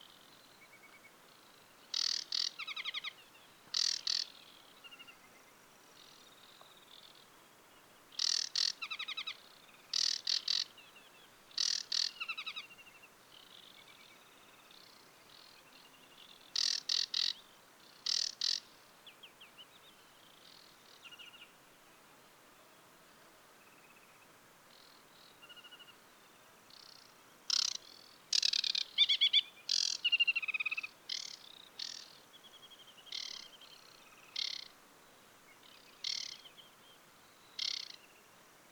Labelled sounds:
Aquatic Warbler (Acrocephalus paludicola)
- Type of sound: song